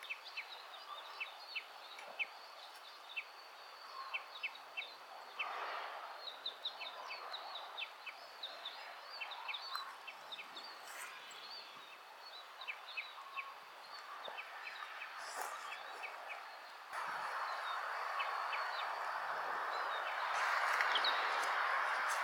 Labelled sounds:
Red Crossbill (Loxia curvirostra)
- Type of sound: call, flight call
- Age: adult, juvenile
- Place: Great Britain (near Glen Tanar), Aberdeenshire, Scotland, United Kingdom
- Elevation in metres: 190
- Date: 2020-03-11 14:00